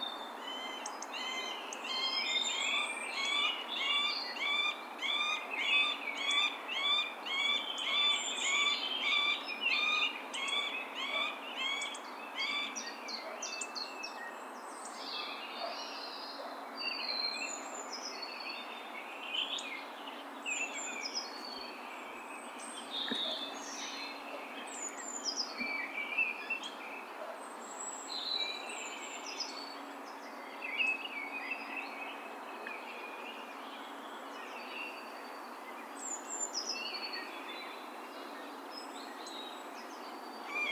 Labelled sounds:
Middle Spotted Woodpecker (Dendrocoptes medius)
- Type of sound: song